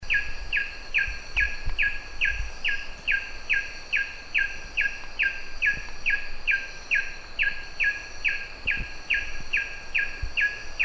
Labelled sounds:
Pin-striped Tit-Babbler (Mixornis gularis)
- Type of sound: song
- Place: Ulu Mudah, Kedah (nr Earth Lodge), Malaysia
- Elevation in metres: 150
- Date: 2011-11-13 09:50
- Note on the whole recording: Singing from the canopy, which is fairly unusual for this species. Not far from clearing with bamboo